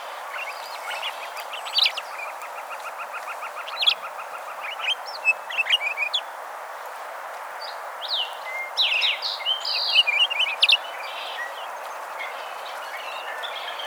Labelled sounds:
Pine Grosbeak (Pinicola enucleator)